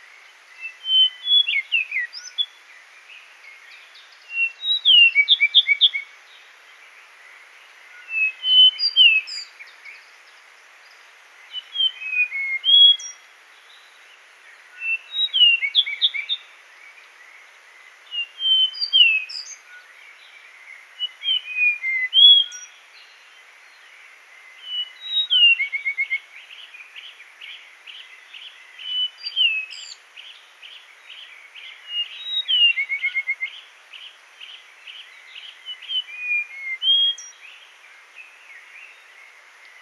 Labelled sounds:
Brown Scrub Robin (Cercotrichas signata)
- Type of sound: song